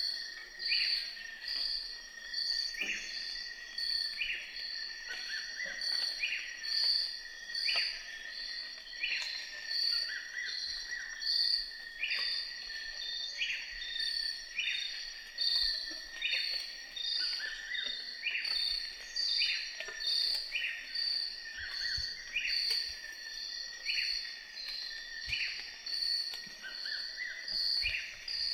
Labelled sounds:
Greyish Mourner (Rhytipterna simplex)
- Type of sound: song